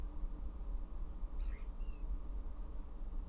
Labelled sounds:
Sandwich Tern (Thalasseus sandvicensis)
- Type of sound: nocturnal flight call
- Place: Great Britain, North Yorkshire, England, United Kingdom
- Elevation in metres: 30
- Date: 2021-07-19 00:30